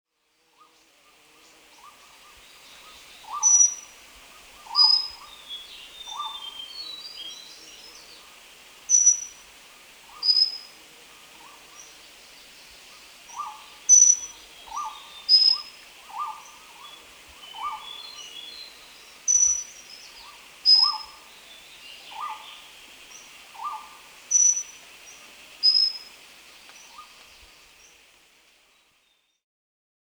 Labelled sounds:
Pygmy Cupwing (Pnoepyga pusilla)
- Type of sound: song
- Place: Mount Lang Bian, Vietnam
- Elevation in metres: 2000